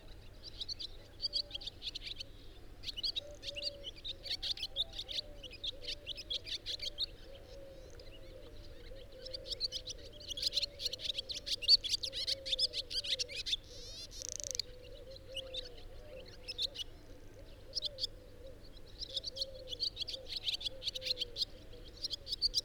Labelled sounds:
Barn Swallow (Hirundo rustica)